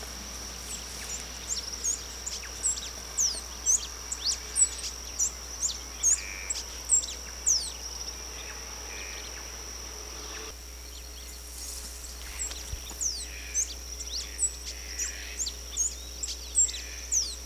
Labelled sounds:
Grey-throated Warbling Finch (Microspingus cabanisi)
- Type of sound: song
- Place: Pinhão, Parana, Brazil
- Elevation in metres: 850
- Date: 2014-01-24 17:30